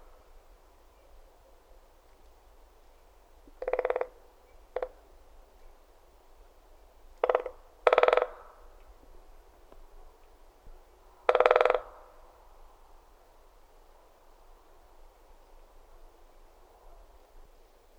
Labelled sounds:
Great Spotted Woodpecker (Dendrocopos major)